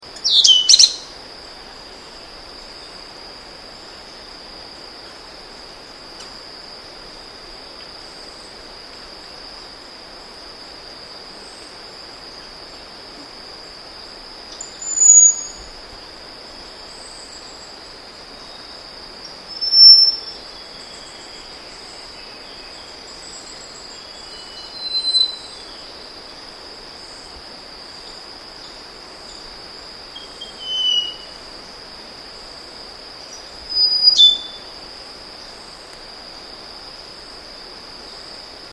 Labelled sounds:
Rufous-headed Tailorbird (Phyllergates heterolaemus)
- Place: Mount Kitanglad, Mindanao, Philippines
- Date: 2009-05-01 07:00